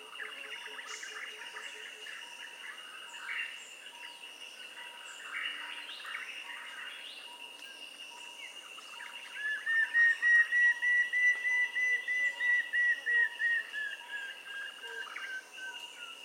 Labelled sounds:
Chocolate-backed Kingfisher (Halcyon badia)
- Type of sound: song